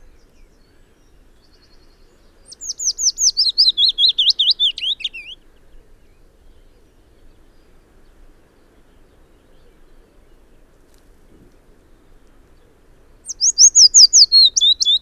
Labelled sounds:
Willow Warbler (Phylloscopus trochilus)
- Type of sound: song